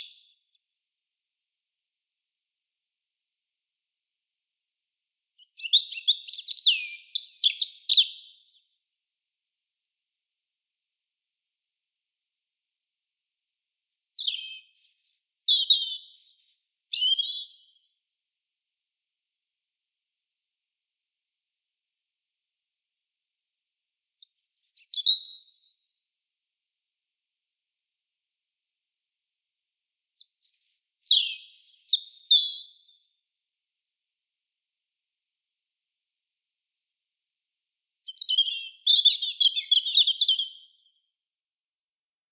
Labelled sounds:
European Robin (Erithacus rubecula)
- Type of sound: song